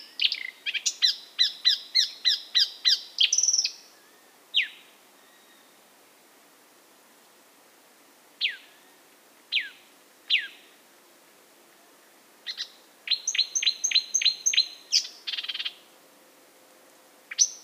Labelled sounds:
Marsh Warbler (Acrocephalus palustris)
- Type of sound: song